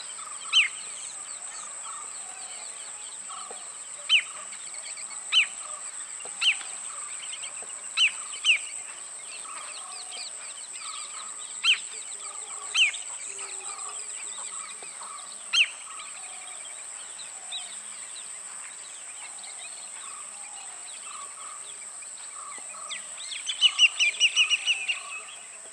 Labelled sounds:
Marsh Sandpiper (Tringa stagnatilis)
- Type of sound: call, flight call
- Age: adult
- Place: Ezhome wetlands, India
- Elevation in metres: 0
- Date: 2023-01-28 08:17
- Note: Flight call toward last